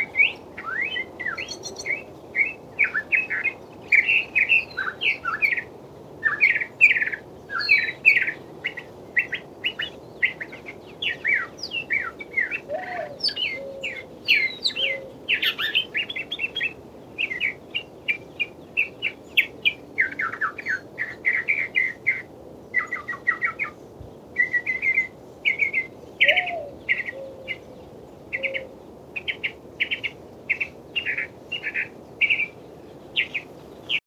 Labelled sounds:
Northern Mockingbird (Mimus polyglottos)
- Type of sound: song